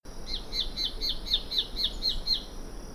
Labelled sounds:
Rwenzori Apalis (Oreolais ruwenzorii)
- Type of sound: call
- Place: Rwenzori Mountains, Western Region, Uganda
- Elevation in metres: 2000
- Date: 2023-06-30 15:30